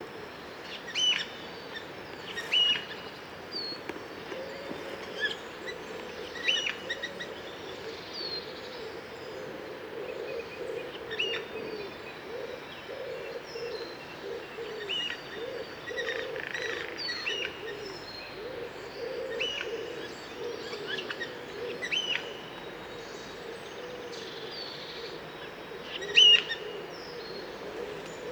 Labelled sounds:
Eurasian Jay (Garrulus glandarius)
- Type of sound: call, imitation, mimicry/imitation
- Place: Winlaton Mill, Tyne and Wear, England, United Kingdom
- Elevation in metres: 20
- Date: 2012-03-14 06:30